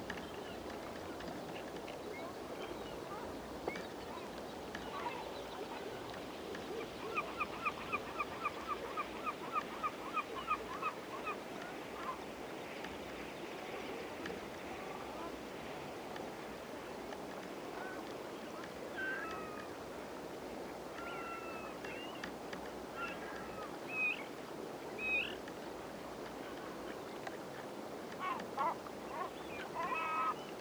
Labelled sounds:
Vega Gull (Larus vegae)
- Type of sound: nocturnal flight call